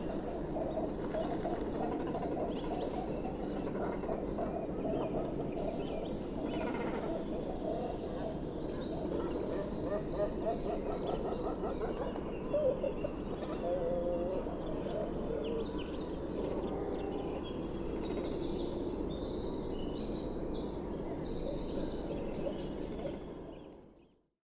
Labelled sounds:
Great Cormorant (Phalacrocorax carbo)
- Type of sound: call